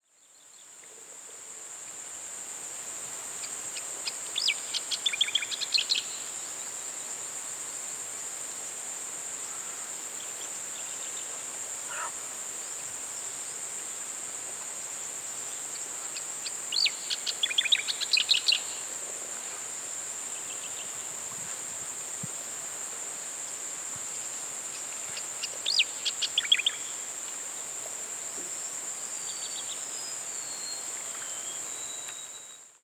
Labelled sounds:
Striated Grassbird (Megalurus palustris)
- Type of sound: song
- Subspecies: toklao
- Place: Tram Chim National Park, Vietnam
- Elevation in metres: 0
- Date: 2024-01-07 10:30